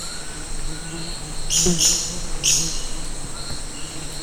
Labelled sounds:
Black-bellied Cuckoo (Piaya melanogaster)
- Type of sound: call
- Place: Los Indios, Pando, BO, Bolivia
- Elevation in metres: 150
- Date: 2005-10-12 08:58
- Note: track T182. Habitat: Tall riverine forest. Weather: Clear, humid. Perch height: ?m. Distance to observer: 40m. Id-ed by: Voice. Sex of main vocalizer: ?. Number vocalizing: 1